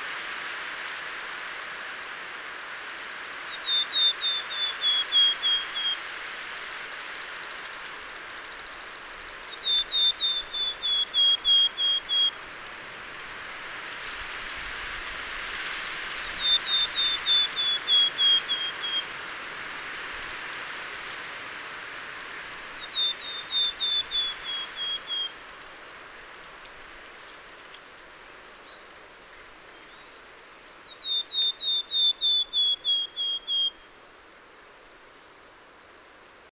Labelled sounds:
Willow Tit (Poecile montanus)
- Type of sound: song